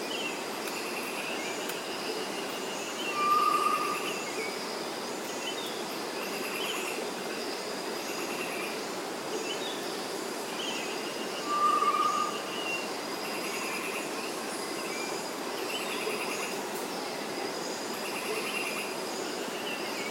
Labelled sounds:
Grey Tinamou (Tinamus tao)
- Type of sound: song